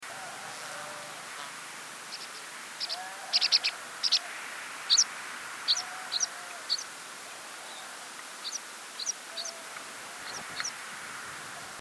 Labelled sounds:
Water Pipit (Anthus spinoletta)
- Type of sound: flight call
- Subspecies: blakistoni
- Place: Barig, stony ridges, Nariinteel, Övörkhangai, Mongolia
- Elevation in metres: 2780
- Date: 2017-05-31 18:29